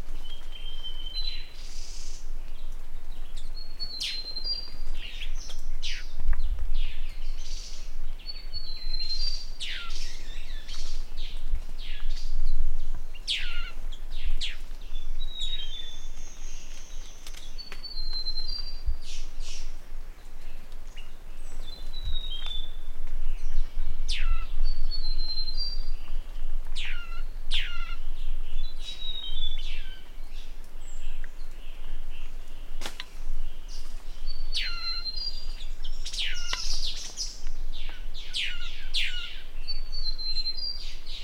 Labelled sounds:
White-breasted Parrotbill (Psittiparus ruficeps)
- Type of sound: call